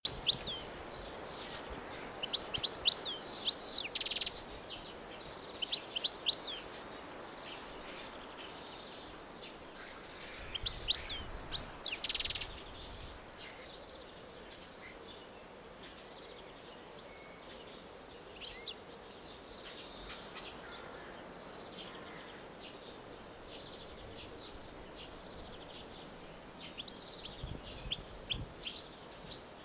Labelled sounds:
European Goldfinch (Carduelis carduelis)
- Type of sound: song
- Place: Gedser, Danmarksgade, Denmark
- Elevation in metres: 8
- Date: 2017-04-30 07:07
- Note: In a tree singing - then call as fly away